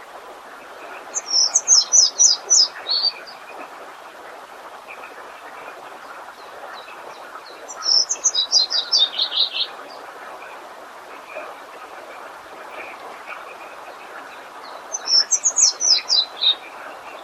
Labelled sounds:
Semicollared Flycatcher (Ficedula semitorquata)